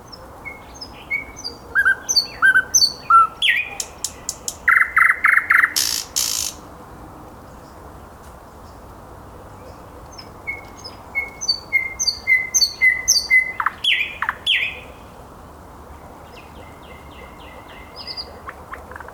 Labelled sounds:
Thrush Nightingale (Luscinia luscinia)
- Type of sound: song